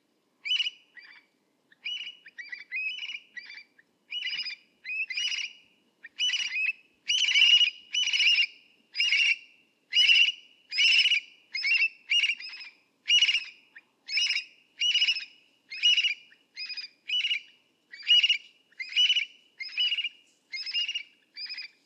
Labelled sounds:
Eurasian Stone-curlew (Burhinus oedicnemus)